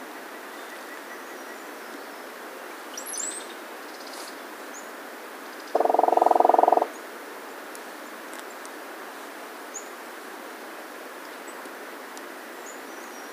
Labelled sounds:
Northern Flicker (Colaptes auratus)